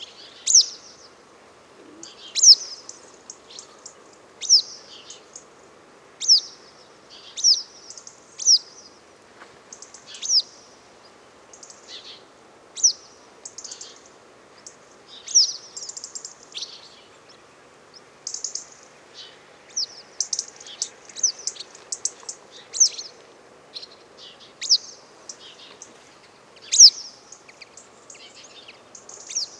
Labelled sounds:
Western Yellow Wagtail (Motacilla flava)
- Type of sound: flight call
- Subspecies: flavissima
- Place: Île-de-Sein, Finistère, Bretagne, France
- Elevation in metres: 0
- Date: 2020-09-01 08:00